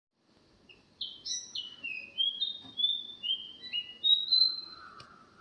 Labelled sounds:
White-spotted Fantail (Rhipidura albogularis)
- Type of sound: song
- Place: Pimpri-Chinchwad, Pune, Maharashtra, India
- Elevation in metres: 600
- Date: 2018-03-06 06:30